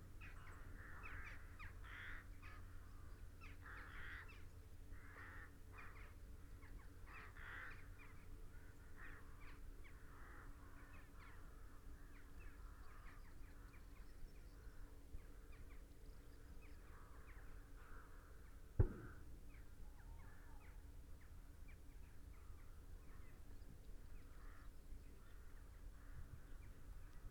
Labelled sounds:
Western Jackdaw (Coloeus monedula)